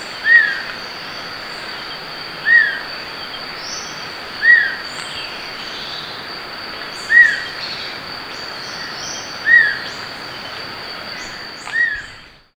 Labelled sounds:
Large-headed Flatbill (Ramphotrigon megacephalum)
- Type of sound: call